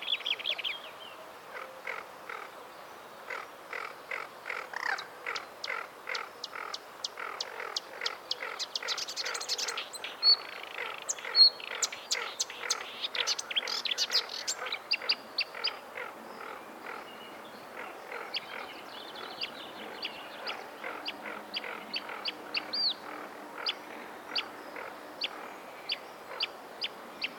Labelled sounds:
Marsh Warbler (Acrocephalus palustris)
- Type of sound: song